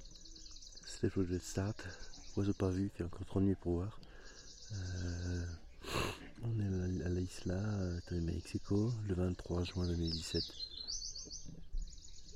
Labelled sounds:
American Yellow Warbler (Setophaga aestiva)
- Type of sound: song